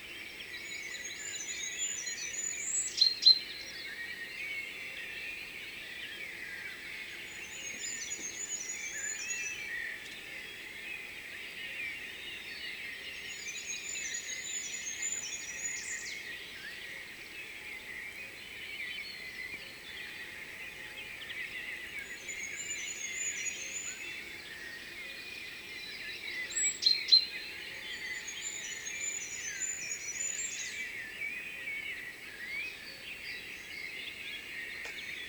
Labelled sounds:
Goldcrest (Regulus regulus)
- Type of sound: song
- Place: Hov, Uppsala, Uppsala län, Sweden
- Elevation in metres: 30
- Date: 2021-06-03 02:31